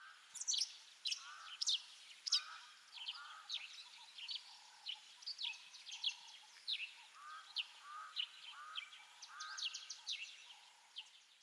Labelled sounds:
Long-legged Pipit (Anthus pallidiventris)
- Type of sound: call
- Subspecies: pallidiventris
- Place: Nsele, Kinshasa, Congo (Democratic Republic)
- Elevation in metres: 280
- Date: 2016-05-28 06:00